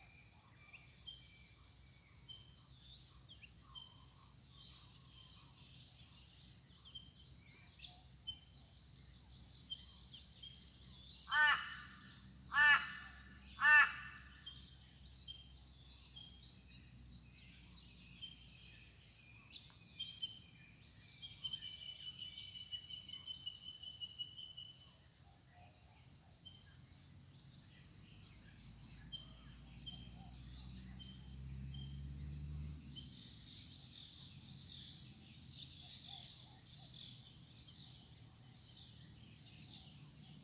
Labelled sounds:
Torresian Crow (Corvus orru)
- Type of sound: song